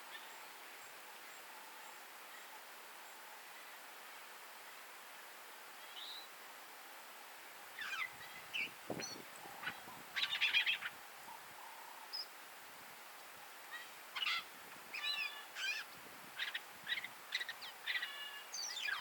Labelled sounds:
Mocking Cliff Chat (Thamnolaea cinnamomeiventris)